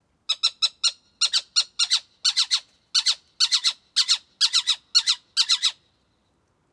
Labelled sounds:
Little Owl (Athene noctua)
- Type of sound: alarm call
- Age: adult
- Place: near Hessay, York, England, United Kingdom
- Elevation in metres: 20
- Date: 2023-03-19 23:00
- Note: alarm at night, cause unknown; unmodified recording